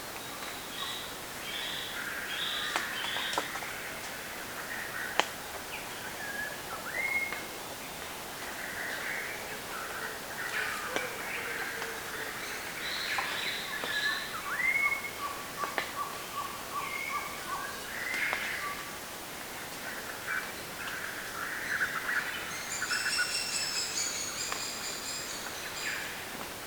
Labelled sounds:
Olive Woodpecker (Dendropicos griseocephalus)
- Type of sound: call
- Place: Suni camp, Chita Forest, southern Udzungwa Scarp, Tanzania
- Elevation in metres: 1502
- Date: 2019-07-12 07:29